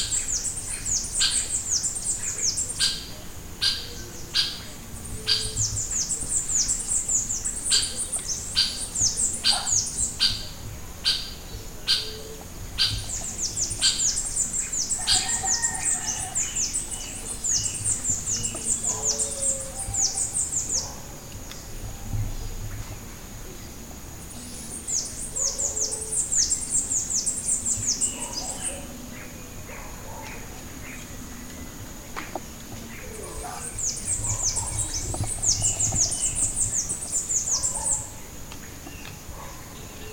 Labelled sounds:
Bananaquit (Coereba flaveola)
- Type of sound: song